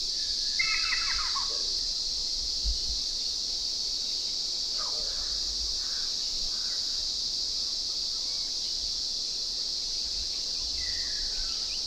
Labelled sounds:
Giant Coua (Coua gigas)
- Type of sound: song